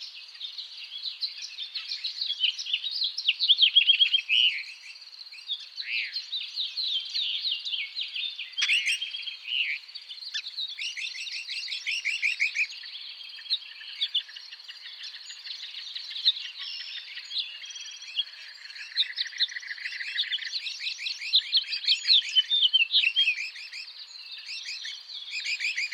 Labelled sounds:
Bullock's Oriole (Icterus bullockii)